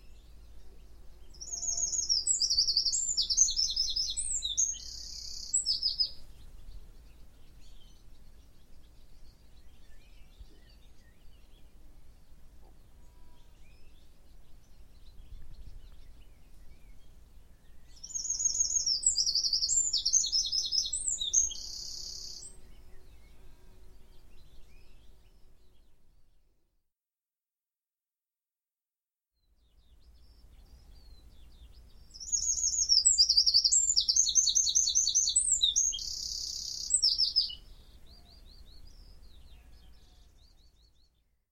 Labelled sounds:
Eurasian Wren (Troglodytes troglodytes)
- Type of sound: song